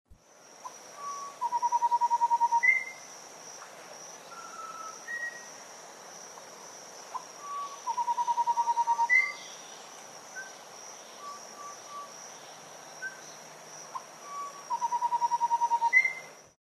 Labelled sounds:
Rufous-and-white Wren (Thryophilus rufalbus)
- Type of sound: song
- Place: Montibelli, Nicaragua
- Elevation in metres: 500